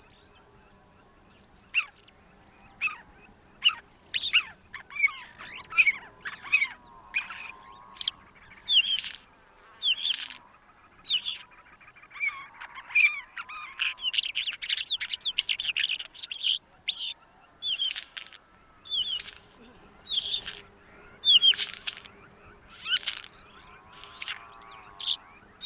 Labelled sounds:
Isabelline Wheatear (Oenanthe isabellina)
- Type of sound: song